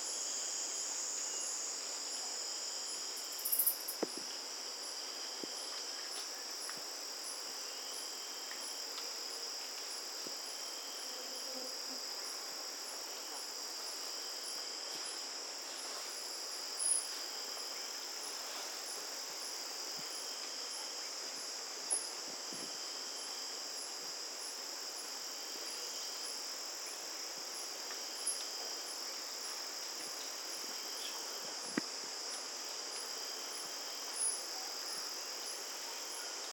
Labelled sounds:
Fiery-throated Fruiteater (Pipreola chlorolepidota)
- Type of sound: call